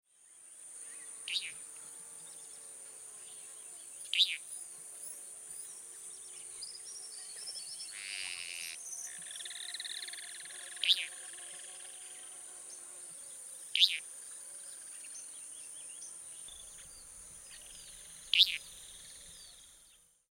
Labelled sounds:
Pied Water Tyrant (Fluvicola pica)
- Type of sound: song
- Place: Awala-Yalimapo, digue, French Guiana
- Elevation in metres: 2